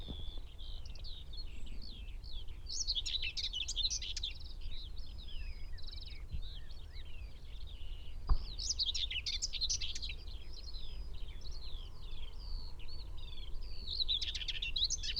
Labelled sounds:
Common Whitethroat (Curruca communis)
- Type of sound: song
- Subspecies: communis
- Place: Ryedale District (near West Lutton), North Yorkshire, England, United Kingdom
- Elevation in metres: 80
- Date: 2022-04-30 08:05